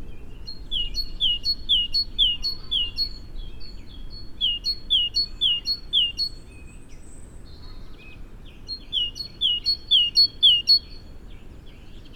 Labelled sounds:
Great Tit (Parus major)
- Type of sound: song